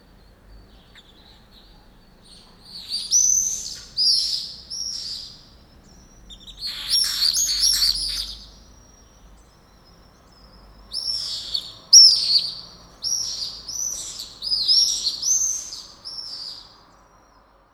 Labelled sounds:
Pallid Swift (Apus pallidus)
- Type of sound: call
- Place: Coria del Río, Sevilla, Andalucía, Spain
- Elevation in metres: 0
- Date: 2018-06-16 08:00
- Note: Bird at nest, others flying around